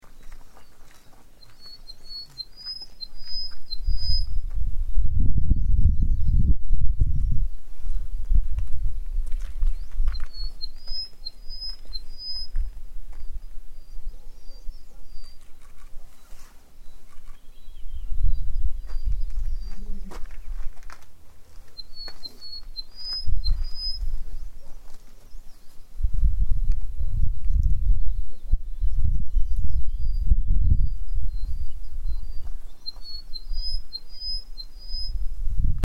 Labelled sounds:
Upland Pipit (Anthus sylvanus)
- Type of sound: call
- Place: Vinayak, Pangoot, India
- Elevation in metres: 2300
- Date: 2016-04-08 09:00